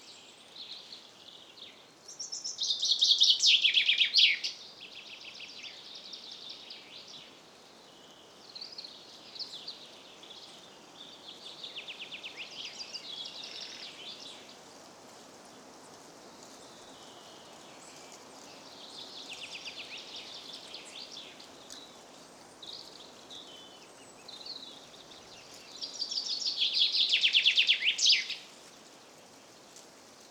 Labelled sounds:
Common Chaffinch (Fringilla coelebs)